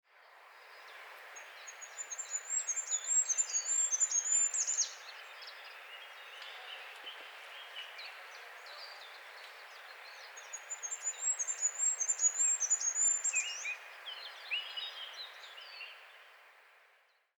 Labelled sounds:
Goldcrest (Regulus regulus)
- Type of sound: song
- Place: Gmina Iłowo-Osada (near Iłowo-Osada), Działdowo County, Warmian-Masurian Voivodeship, Poland
- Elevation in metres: 140
- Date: 2014-05-09 08:00